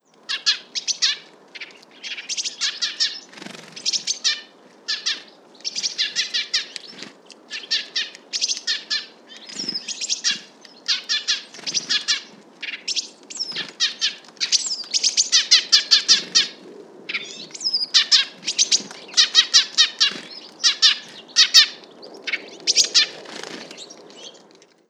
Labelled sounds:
Eurasian Tree Sparrow (Passer montanus)
- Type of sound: call
- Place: Umeå stad, Västerbottens län, Sweden
- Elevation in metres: 10
- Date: 2021-12-09 10:00